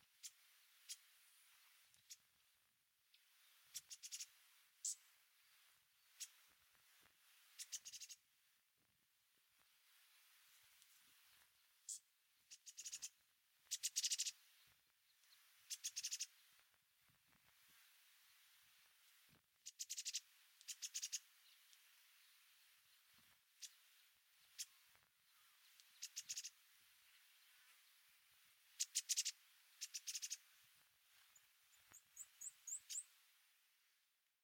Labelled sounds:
Red-cheeked Cordon-bleu (Uraeginthus bengalus)
- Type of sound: alarm call, call
- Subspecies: bengalus
- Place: Simal, Fatick, Senegal
- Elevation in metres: 10
- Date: 2015-05-25 07:30
- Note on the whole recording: Pair alarming for unknown reason. Tawny-flanked Prinia alarming at 0:20 and 0:28